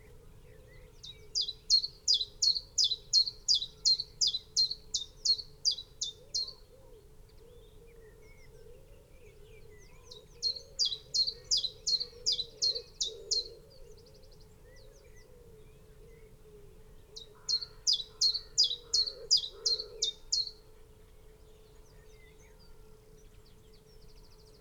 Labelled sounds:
Common Chiffchaff (Phylloscopus collybita)
- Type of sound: song